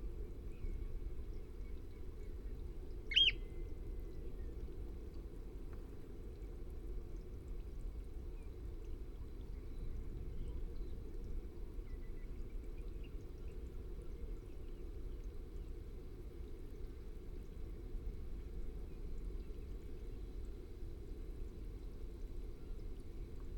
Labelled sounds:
Eurasian Oystercatcher (Haematopus ostralegus)
- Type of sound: call